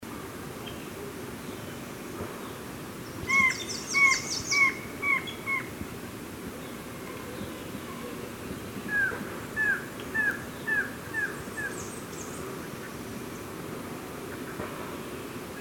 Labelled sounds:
Uniform Antshrike (Thamnophilus unicolor)
- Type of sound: duet
- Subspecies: grandior
- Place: Zamora-Chinchipe: Chinapinza at 1700 m, Ecuador
- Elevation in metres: 1700
- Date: 1990-09-19